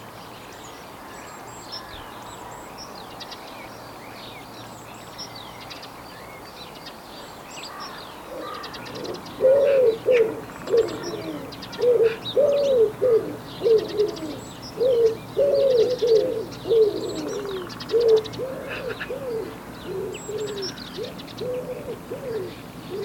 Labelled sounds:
Common Wood Pigeon (Columba palumbus)
- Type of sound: song